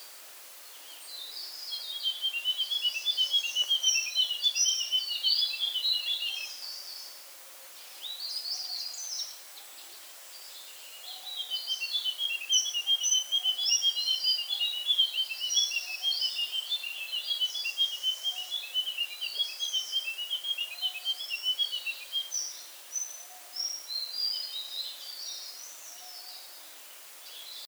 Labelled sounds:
Matinan Blue Flycatcher (Cyornis sanfordi)
- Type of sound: song